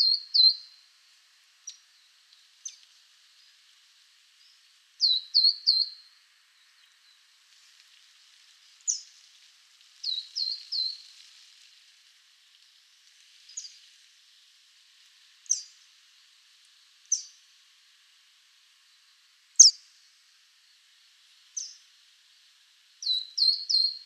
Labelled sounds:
Verdin (Auriparus flaviceps)
- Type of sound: song